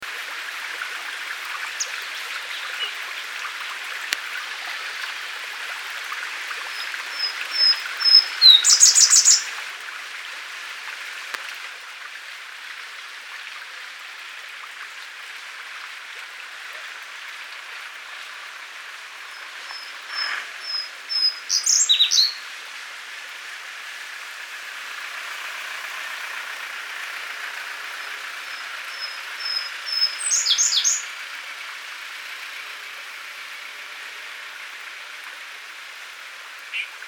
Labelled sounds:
Indian Blue Robin (Larvivora brunnea)
- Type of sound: song
- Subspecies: brunnea
- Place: Sela Pass, Arunachal Pradesh, India
- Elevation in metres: 2000
- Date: 2013-04-22 17:37